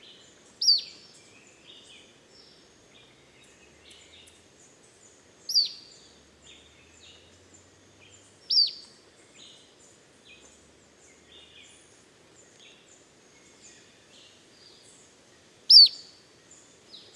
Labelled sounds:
Caribbean Elaenia (Elaenia martinica)
- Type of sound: call